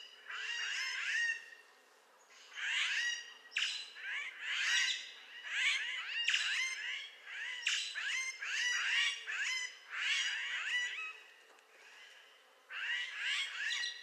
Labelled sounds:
Mexican Cacique (Cassiculus melanicterus)
- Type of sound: call